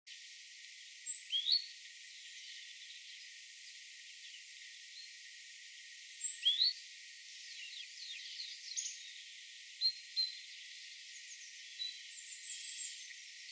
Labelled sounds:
Great Tit (Parus major)
- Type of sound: call
- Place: parque del alamillo, sevilla, andalucía, Spain
- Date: 2015-10-06
- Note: En este parque se ha utilizado casi exclusivamente vegetación autóptona y además se ha aprovechado el curso del cercano río Guadalquivir para hacer dos lagunas en él. Por estos motivos y por su influencia fluvial este parque tiene una gran diversidad ornitológica